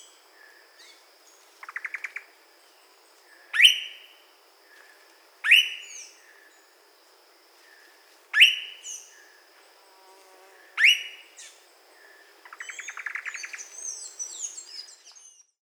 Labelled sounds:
Blue-backed Manakin (Chiroxiphia pareola)